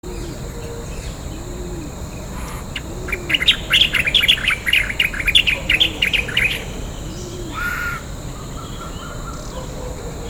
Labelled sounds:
White-browed Bulbul (Pycnonotus luteolus)
- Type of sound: song
- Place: Bardez (near Calangute), North Goa, Goa, India
- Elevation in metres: 10
- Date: 2014-11-28 08:30